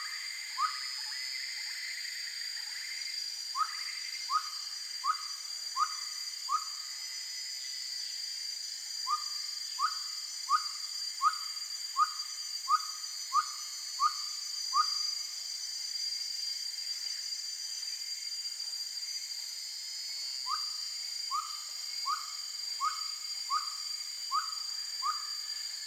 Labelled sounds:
Chestnut-rumped Babbler (Stachyris maculata)
- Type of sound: call
- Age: adult
- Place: Kota Tinggi, Johor, Malaysia
- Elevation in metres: 10
- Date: 2022-09-04 10:37